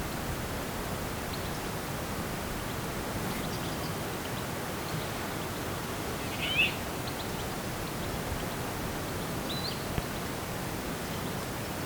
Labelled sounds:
Eurasian Golden Oriole (Oriolus oriolus)
- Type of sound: call, song
- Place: Conceição de Tavira, Tavira, Faro, Portugal
- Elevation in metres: 40
- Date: 2019-07-04 09:52